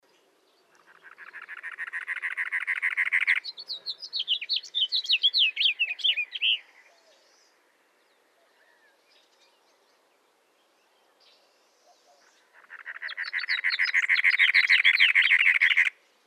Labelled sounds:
Cactus Wren (Campylorhynchus brunneicapillus)
- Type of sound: song
- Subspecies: couesi
- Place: Portal, Arizona, United States
- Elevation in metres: 1400
- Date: 2015-04-23 08:05
- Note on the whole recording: Individual No 2 recorded today; counter-singing to the bird just recorded (No 1); singing from a utility wire